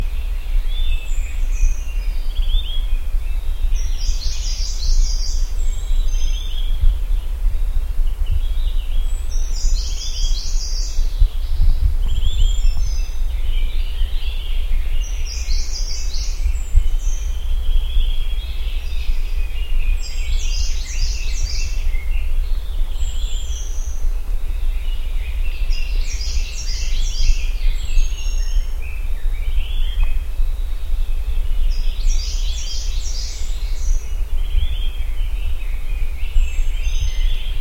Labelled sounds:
Snowy-browed Flycatcher (Ficedula hyperythra)
- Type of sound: song
- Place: Hunan province, Ba Da Gong Shan, China
- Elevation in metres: 1500
- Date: 2011-06-04
- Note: singing behind Phylloscopus goodsoni